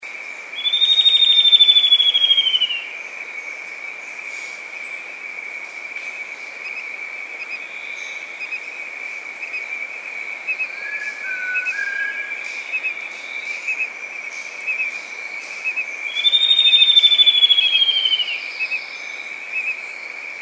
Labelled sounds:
Slaty-crowned Antpitta (Grallaricula nana)
- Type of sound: song
- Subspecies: nanitaea
- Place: Pico Humboldt Trail, Parque Nacional Sierra Nevada, Mérida, Venezuela
- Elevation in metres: 2400
- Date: 2006-08-01 08:00
- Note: Subspecies updated based on Donegan (2008), which is why the ID was discussed